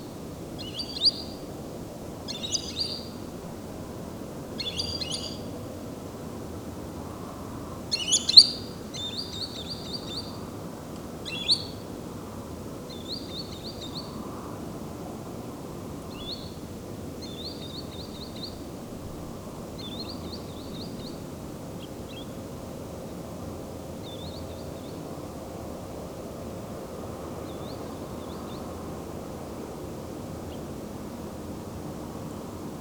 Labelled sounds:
Green Sandpiper (Tringa ochropus)
- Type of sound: nocturnal flight call